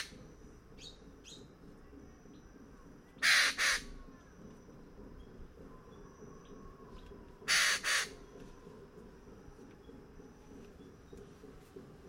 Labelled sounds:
Magnificent Bird-of-paradise (Diphyllodes magnificus)
- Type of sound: call